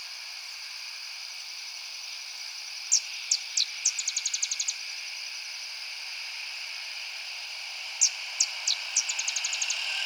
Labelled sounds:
Sedge Wren (Cistothorus stellaris)
- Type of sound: song